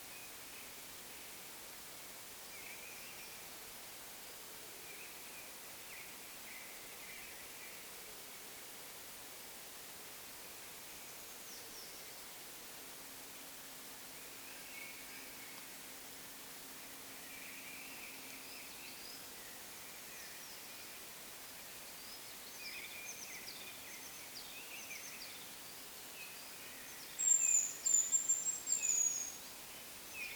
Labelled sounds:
Hazel Grouse (Tetrastes bonasia)
- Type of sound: song